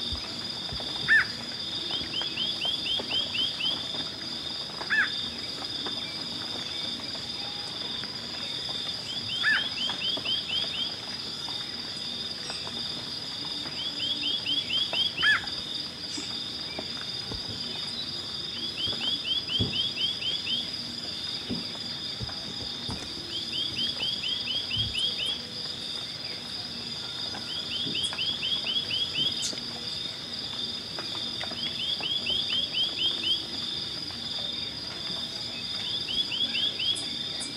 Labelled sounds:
Olivaceous Greenlet (Hylophilus olivaceus)
- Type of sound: song